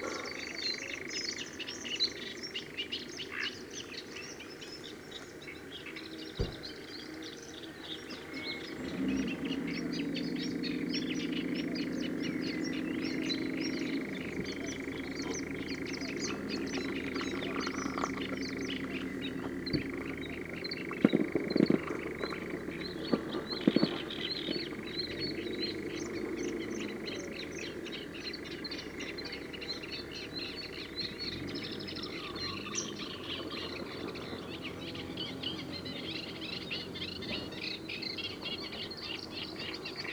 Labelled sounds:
European Nightjar (Caprimulgus europaeus)
- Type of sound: song